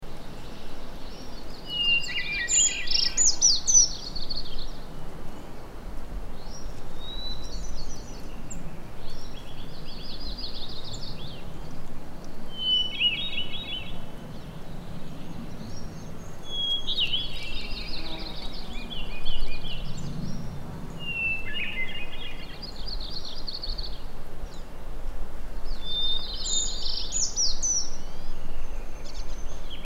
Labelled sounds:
Brown Creeper (Certhia americana)
- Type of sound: song
- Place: Stoner Mesa, San Juan NF, Dolores County, Colorado, United States
- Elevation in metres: 3100
- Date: 2016-06-24 13:09